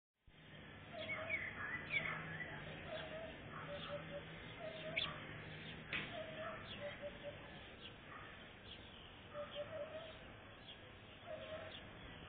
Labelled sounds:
Eurasian Hoopoe (Upupa epops)
- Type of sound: song
- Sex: female, male
- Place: la celada, carmona, sevilla, andalucía, Spain
- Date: 2014-05-24
- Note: A pair. Recorded for my friend Rosario Cardo with a movile. Canto de una pareja grabado por mi amiga Rosario Cardo con su móvil. La zona es una urbanización en el campo con grandes parcelas con árboles dispersos variados. Cerca hay trigales y olivares